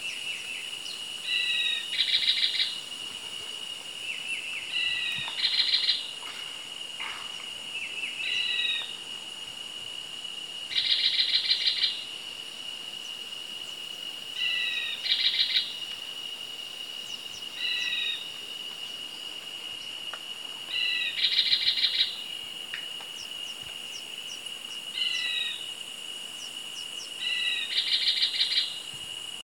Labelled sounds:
Spot-crowned Euphonia (Euphonia imitans)
- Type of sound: song